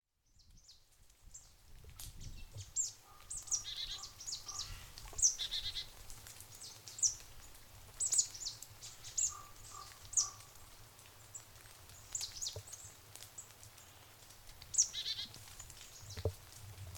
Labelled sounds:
Marsh Tit (Poecile palustris)
- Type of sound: call
- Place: Ripe di Civitella, TE, Italy
- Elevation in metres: 700
- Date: 2022-03-05 12:30